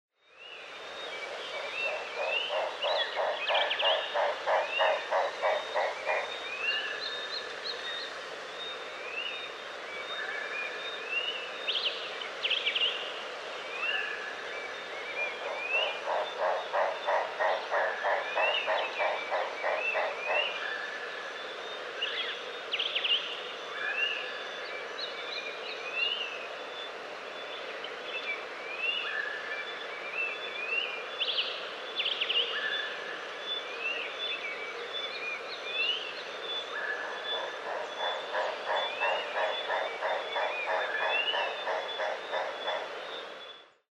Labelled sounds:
Knysna Turaco (Tauraco corythaix)
- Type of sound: call
- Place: Oribi gorge, Kwazulu-Natal, South Africa
- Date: 2014-10-30 16:00